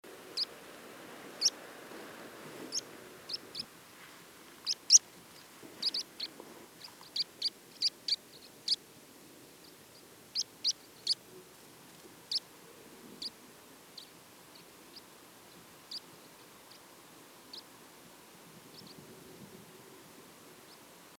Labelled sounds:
Meadow Pipit (Anthus pratensis)
- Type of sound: flight call
- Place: Gmina Urszulin, Włodawa County, Lublin Voivodeship, Poland
- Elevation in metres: 160
- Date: 2013-10-12 16:59